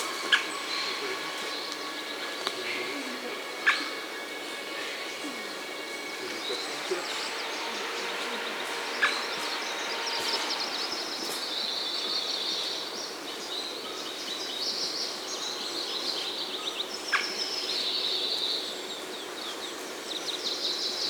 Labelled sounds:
White-backed Woodpecker (Dendrocopos leucotos)
- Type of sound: call
- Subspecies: uralensis
- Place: Road to Teplie Ozera, Irkutsk Oblast, Russian Federation
- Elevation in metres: 480
- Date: 2019-06-20 05:00